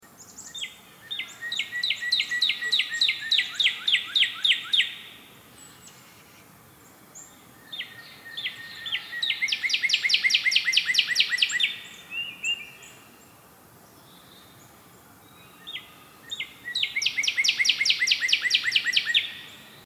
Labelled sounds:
Northern Cardinal (Cardinalis cardinalis)
- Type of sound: call
- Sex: male
- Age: adult
- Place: Brookline, Hillsborough County, New Hampshire, United States
- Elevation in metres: 70
- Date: 2020-04-17 14:30